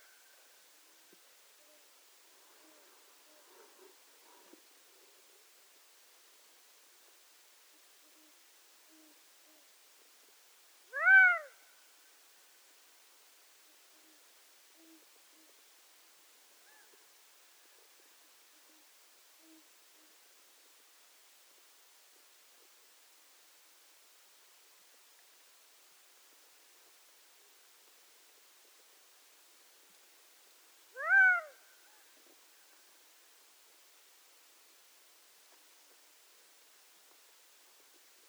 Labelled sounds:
Gambel's Quail (Callipepla gambelii)
- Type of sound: call